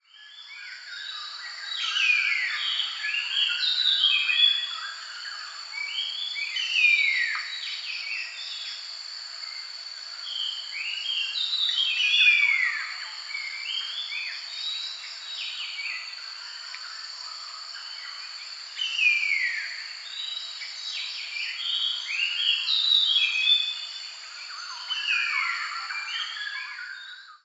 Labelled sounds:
Jerdon's Baza (Aviceda jerdoni)
- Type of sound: call
- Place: Ketam Mangroves, Pulau Ubin, Singapore
- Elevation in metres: 10
- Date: 2021-01-27 08:00